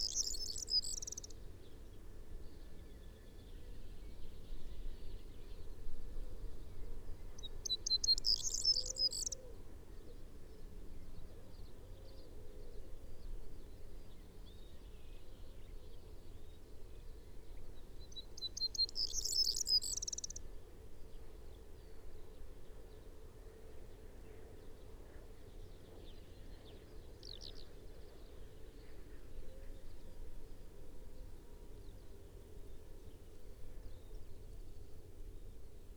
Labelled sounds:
Corn Bunting (Emberiza calandra)
- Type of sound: song